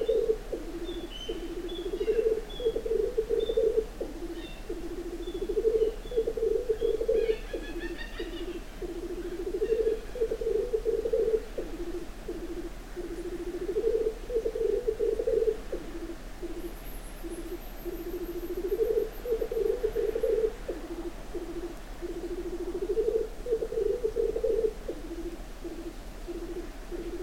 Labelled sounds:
Black Grouse (Lyrurus tetrix)